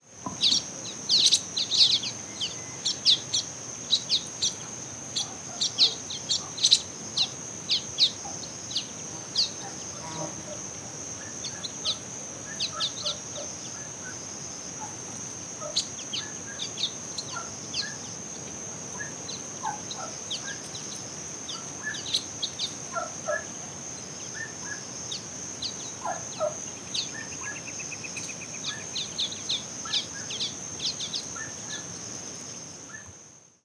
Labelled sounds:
Common Waxbill (Estrilda astrild)
- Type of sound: call, song
- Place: Ribeira do Almagem Zona Norte, Tavira, Faro, Portugal
- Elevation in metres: 10
- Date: 2021-07-26 20:07